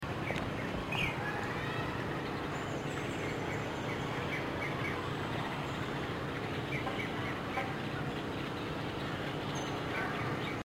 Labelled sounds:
Red-whiskered Bulbul (Pycnonotus jocosus)
- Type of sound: call
- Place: 14, 45 (near Hanoi), Ba Đình, Hà Nội, Vietnam
- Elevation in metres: 20
- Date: 2016-01-20 10:00
- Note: Several birds feeding in a palm tree